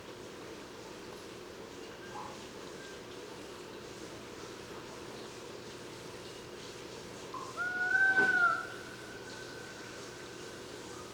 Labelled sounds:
Brown Wood Owl (Strix leptogrammica)
- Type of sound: song